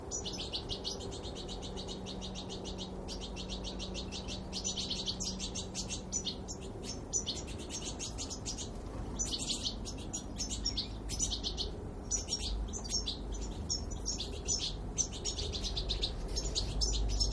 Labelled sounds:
European Goldfinch (Carduelis carduelis)
- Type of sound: call, flight call
- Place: Region Hannover (near Uetze), Niedersachsen, Germany
- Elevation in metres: 60
- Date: 2021-09-15 08:10
- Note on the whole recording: Tascam DR-05X –DayMiG recording - not modified. Flock of birds on sun flowers